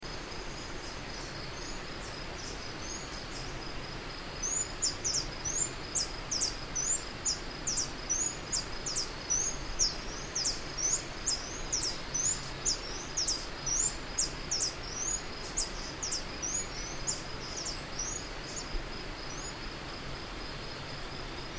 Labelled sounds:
Scale-throated Hermit (Phaethornis eurynome)
- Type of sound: song
- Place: Agrião, Parque Nacional da Serra do Itajaí, Presidente Nereu, Santa Catarina, Brazil
- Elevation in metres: 440
- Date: 2009-04-08